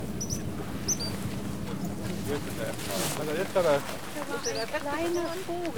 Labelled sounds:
Spotted Sandpiper (Actitis macularius)
- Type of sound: flight call
- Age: adult
- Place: Kiel (near Kitzeberg), Schleswig-Holstein, Germany
- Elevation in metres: 0
- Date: 2021-02-13 14:45
- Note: 13th record for Germany